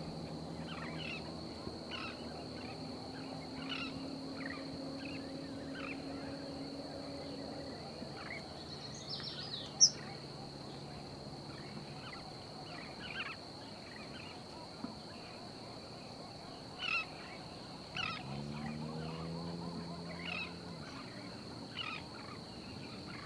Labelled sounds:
Mangrove Warbler (Setophaga petechia)
- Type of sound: song